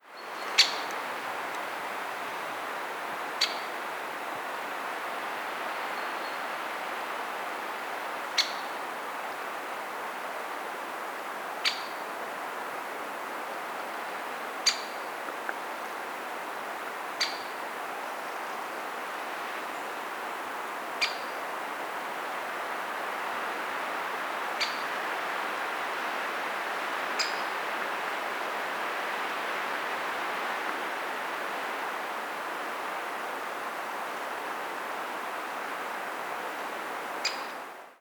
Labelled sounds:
Great Spotted Woodpecker (Dendrocopos major)
- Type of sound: call
- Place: Puilaurens, Aude, Occitanie, France
- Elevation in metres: 950
- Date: 2021-01-16 15:40
- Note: High-pass filtered (1250Hz, 6dB). fr-2le + me66